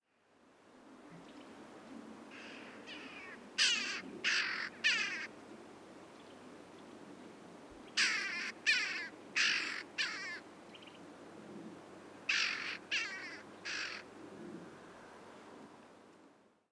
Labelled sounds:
Western Jackdaw (Coloeus monedula)
- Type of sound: flight call
- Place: Tartu, Tartu City, Tartu maakond, Estonia
- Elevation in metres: 60
- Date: 2021-11-14 07:00